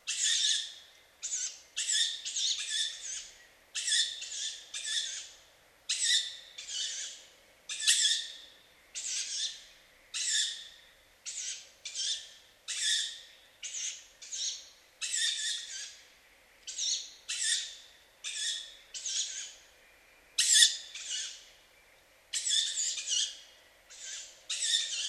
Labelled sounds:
Tawny Owl (Strix aluco)
- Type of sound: begging call